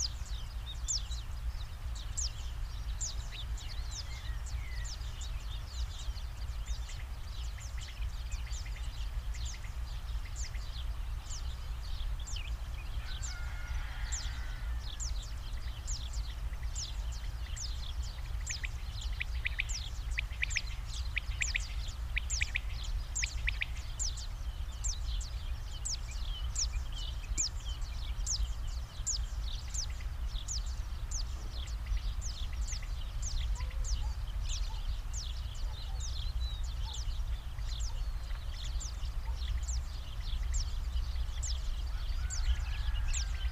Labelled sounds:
Common Quail (Coturnix coturnix)
- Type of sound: song